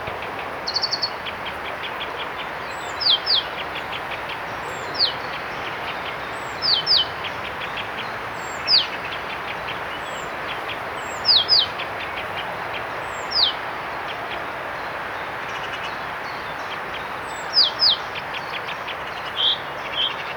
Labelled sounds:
Blyth's Reed Warbler (Acrocephalus dumetorum)
- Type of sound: song
- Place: Winogrady (near Poznań), Poznań, Wielkopolskie, Poland
- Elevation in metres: 60
- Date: 2020-06-25 06:30